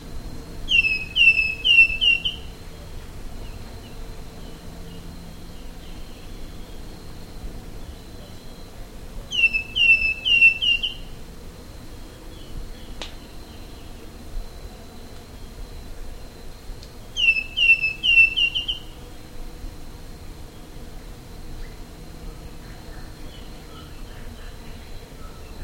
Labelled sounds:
Recurve-billed Bushbird (Clytoctantes alixii)
- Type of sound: song
- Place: Ocaña, Agua de la Virgen, Cerro de la virgen, Norte de Santander, Colombia
- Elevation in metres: 1600
- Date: 2005-07-31 6:33
- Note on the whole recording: el mismo macho que XC12672